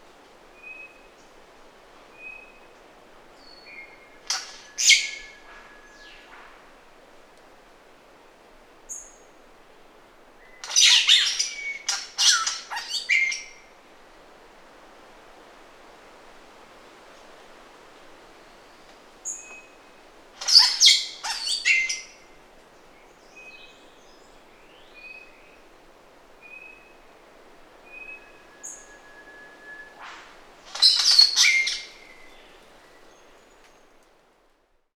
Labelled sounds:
Tooth-billed Bowerbird (Scenopoeetes dentirostris)
- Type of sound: song